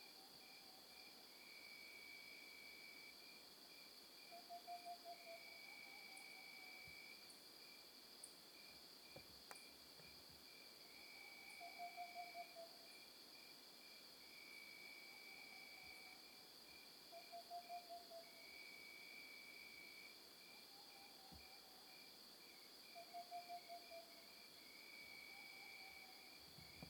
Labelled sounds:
Whiskered Screech Owl (Megascops trichopsis)
- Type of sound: duet